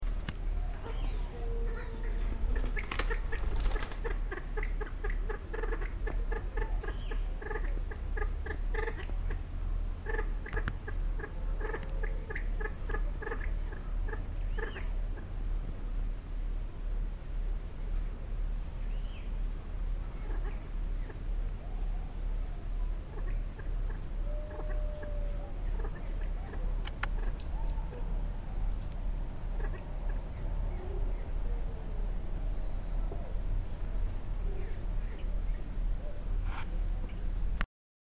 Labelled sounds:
Kalij Pheasant (Lophura leucomelanos)
- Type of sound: call
- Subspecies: hamiltonii
- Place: Sarahan, Shimla, Himachal Pradesh, India
- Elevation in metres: 2200
- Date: 2013-01-07 16:00